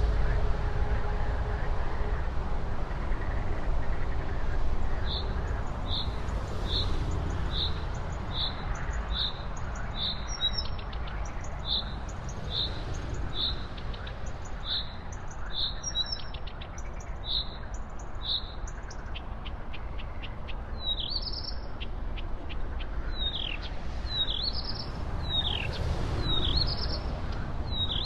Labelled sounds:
Blyth's Reed Warbler (Acrocephalus dumetorum)
- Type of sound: song